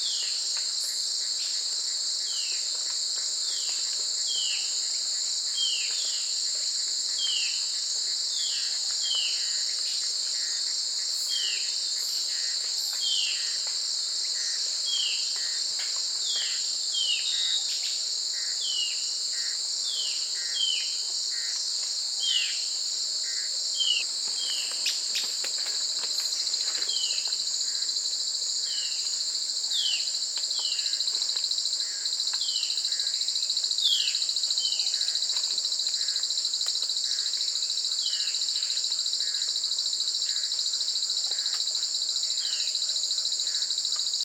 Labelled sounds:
White-winged Shrike-Tanager (Lanio versicolor)
- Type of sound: call
- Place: Rio Javarí, AM. Reserva Natural Palmarí, Brazil
- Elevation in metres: 80
- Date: 2003-09-22 10:15
- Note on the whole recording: terra firme forest - two birds calling